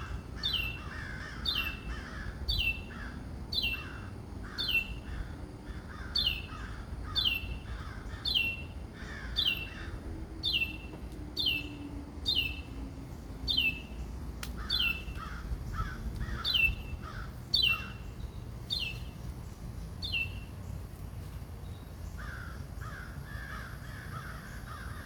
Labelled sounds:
Carolina Wren (Thryothorus ludovicianus)
- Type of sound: call